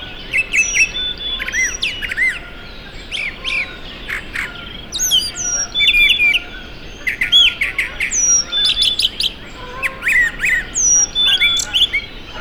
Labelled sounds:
Brown Thrasher (Toxostoma rufum)
- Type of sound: song